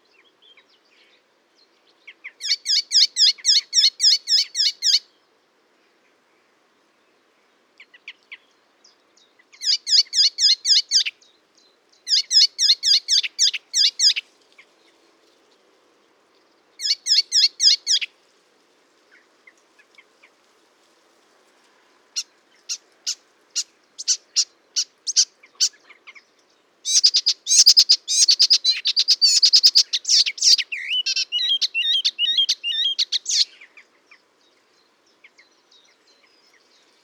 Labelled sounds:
Icterine Warbler (Hippolais icterina)
- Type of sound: song